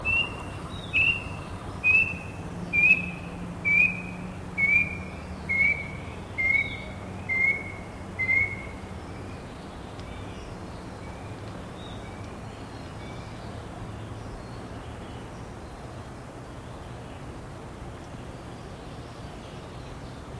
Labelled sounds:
Rusty-breasted Cuckoo (Cacomantis sepulcralis)
- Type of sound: song
- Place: Java; Cibodas, above the waterfall, Indonesia
- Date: 1999-05-08
- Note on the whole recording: Previously published on AVoCet as AV4893. Certainty: 100%. ID determined by: unseen; matches AV 533-535, from same place. GPS: Estimate from GoogleEarth. Habitat: in good primary forest